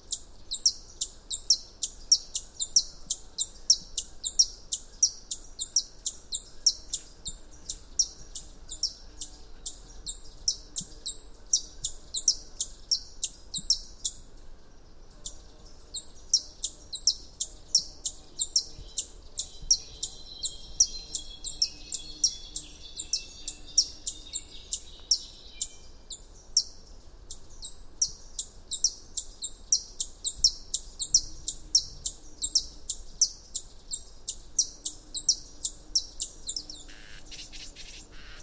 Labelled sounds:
Mexican Violetear (Colibri thalassinus)
- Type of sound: song